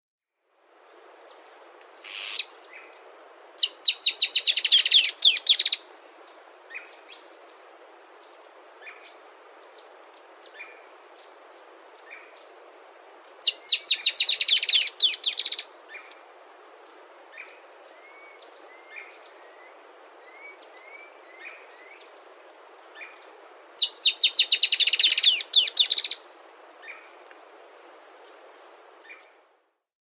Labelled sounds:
Dusky-tailed Antbird (Drymophila malura)